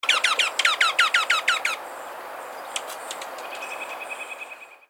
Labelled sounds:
Dark-eyed Junco (Junco hyemalis)
- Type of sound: call
- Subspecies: aikeni
- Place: Blue Bell Campground, Custer State Park, South Dakota, United States
- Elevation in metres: 1500
- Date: 2012-06-19 06:56